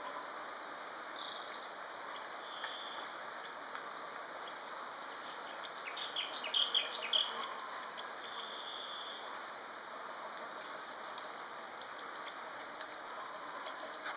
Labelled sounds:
Fire-capped Tit (Cephalopyrus flammiceps)